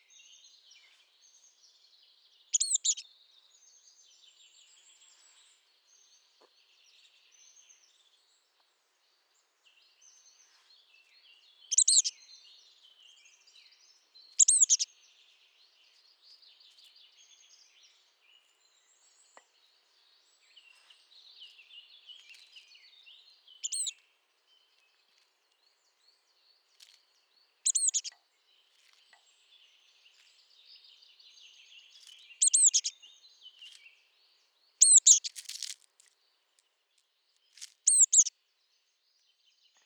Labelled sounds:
European Crested Tit (Lophophanes cristatus)
- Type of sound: begging call